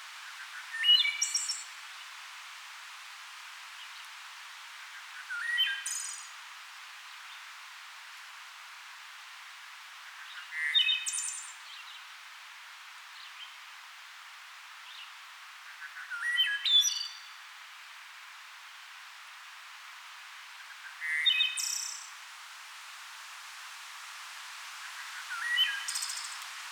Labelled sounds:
Wood Thrush (Hylocichla mustelina)
- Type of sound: song